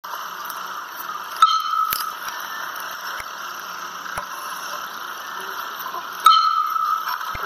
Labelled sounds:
Bearded Bellbird (Procnias averano)
- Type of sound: song
- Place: Porto Franco, Maranhão Ecopousada Brasil, Brazil
- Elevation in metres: 280
- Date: 2018-10-14 10:00